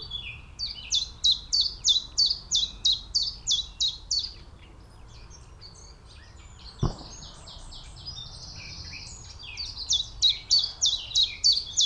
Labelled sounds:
Common Chiffchaff (Phylloscopus collybita)
- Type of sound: song